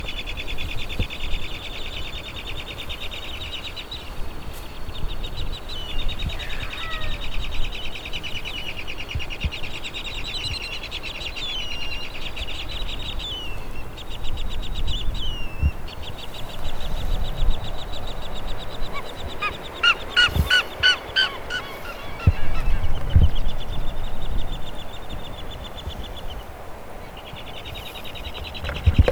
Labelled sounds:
White-chinned Petrel (Procellaria aequinoctialis)
- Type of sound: call, nocturnal flight call, song
- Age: adult
- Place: Sourcil Noir, France
- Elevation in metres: 60
- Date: 2022-12-12 10:00